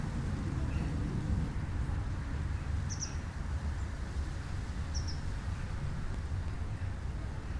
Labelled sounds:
Grey Wagtail (Motacilla cinerea)
- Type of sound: flight call
- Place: Noordwijkerhout, Noordwijkerhout, Zuid-Holland, Netherlands
- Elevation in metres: 10
- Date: 2020-10-01 08:30